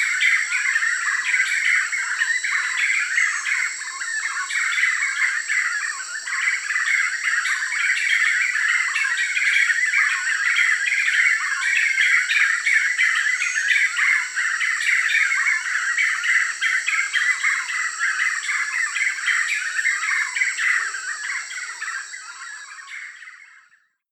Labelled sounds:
Black-fronted Nunbird (Monasa nigrifrons)
- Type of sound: song